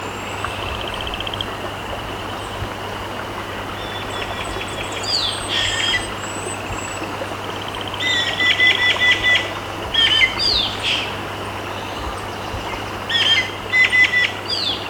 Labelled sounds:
Southern Mountain Cacique (Cacicus chrysonotus)
- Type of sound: m asl) ? call
- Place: Pillahuata, Manu Road (c., Peru
- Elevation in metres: 2700
- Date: 2001-10-21